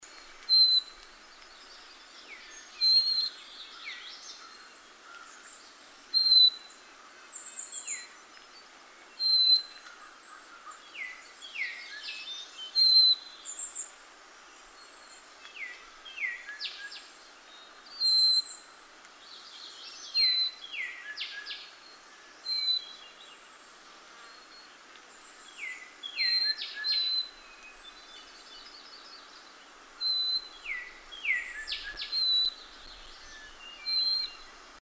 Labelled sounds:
Black-capped Chickadee (Poecile atricapillus)
- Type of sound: song
- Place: Seal Cove, Maine, United States
- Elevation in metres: 0
- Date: 2013-07-18 07:10